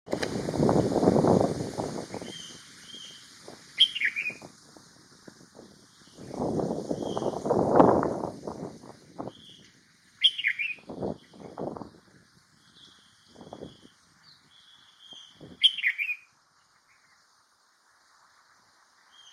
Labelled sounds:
Himalayan Bulbul (Pycnonotus leucogenys)
- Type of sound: call
- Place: Rishikesh, Uttarakhand, India
- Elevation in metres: 500
- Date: 2018-11-12 08:08